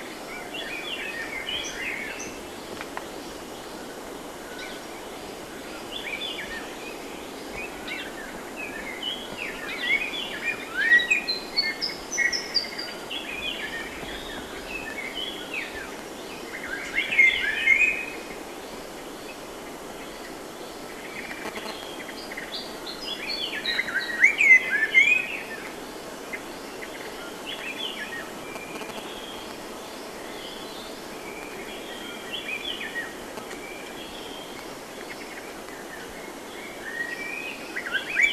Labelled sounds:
Tanzanian Illadopsis (Illadopsis distans)
- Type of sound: song